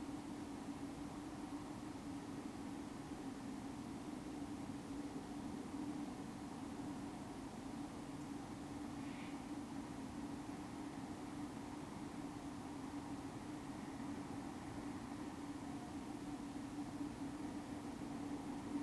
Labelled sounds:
Grey Heron (Ardea cinerea)
- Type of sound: flight call